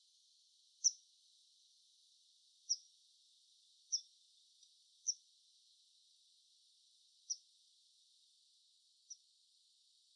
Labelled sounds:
Grey Wagtail (Motacilla cinerea)
- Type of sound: flight call
- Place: Lessebo Municipality, Kronoberg County, Sweden
- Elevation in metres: 0
- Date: 2022-09-01 18:00
- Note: Using single-calls instead of double